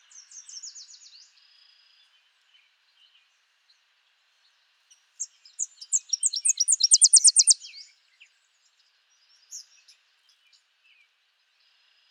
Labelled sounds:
Tennessee Warbler (Leiothlypis peregrina)
- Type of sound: song